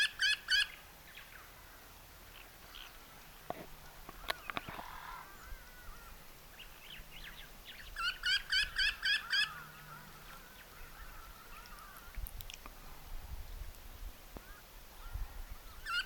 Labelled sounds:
Red-throated Wryneck (Jynx ruficollis)
- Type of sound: call